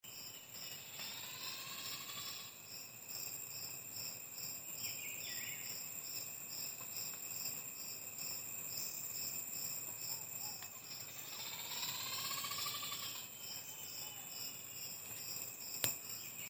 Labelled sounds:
Peruvian Recurvebill (Syndactyla ucayalae)
- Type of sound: song
- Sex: male, uncertain
- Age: adult
- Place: Boca do Acre, State of Amazonas, Brazil
- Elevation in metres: 180
- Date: 2021-01-11 08:10